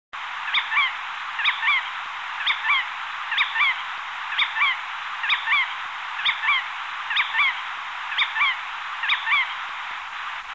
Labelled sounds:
Jerdon's Courser (Rhinoptilus bitorquatus)
- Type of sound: call
- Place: Kadapa, Andhra Pradesh, India
- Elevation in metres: 600
- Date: 2001-11-13 19:00